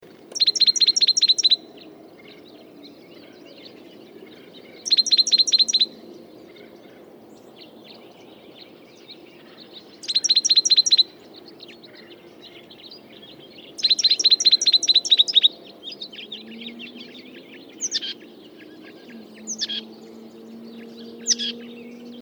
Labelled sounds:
Oak Titmouse (Baeolophus inornatus)
- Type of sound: call, song
- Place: Deer Creek Hills, Sacramento County, California, United States
- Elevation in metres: 60
- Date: 2020-04-08 08:16